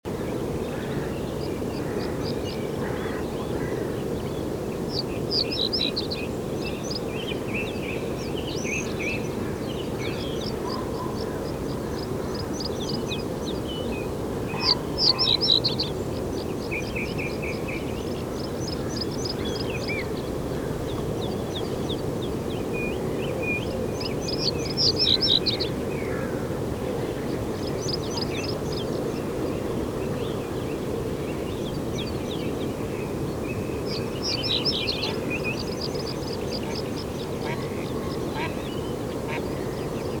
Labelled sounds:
Common Reed Bunting (Emberiza schoeniclus)
- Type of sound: song
- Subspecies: schoeniclus
- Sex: male
- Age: adult
- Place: Srath Brùra, Cataibh, Na Gaidhealtachd, Na h-Alba, United Kingdom
- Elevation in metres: 30
- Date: 2021-03-28 07:02
- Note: Male singing on territory